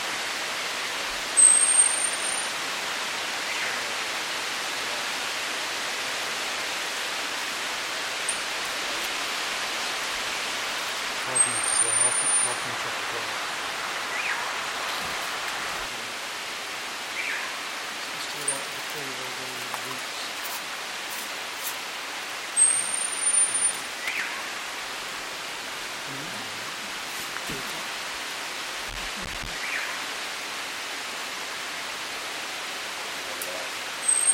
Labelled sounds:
Timor Stubtail (Urosphena subulata)
- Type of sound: song
- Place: Wetar Island, Indonesia
- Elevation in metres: 190
- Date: 2014-10-11 14:30